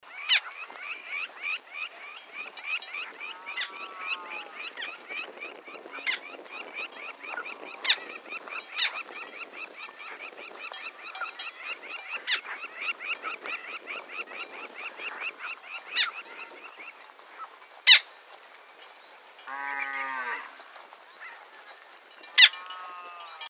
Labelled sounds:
Stresemann's Bushcrow (Zavattariornis stresemanni)
- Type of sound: call
- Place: Borena, Oromia, Ethiopia
- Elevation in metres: 1500
- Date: 2015-01-18 09:33
- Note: Two birds poking around in cow dung